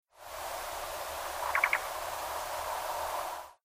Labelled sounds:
Black-billed Cuckoo (Coccyzus erythropthalmus)
- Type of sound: flight call
- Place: Elkins Park, PA, United States
- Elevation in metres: 60
- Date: 2013-05-17 02:03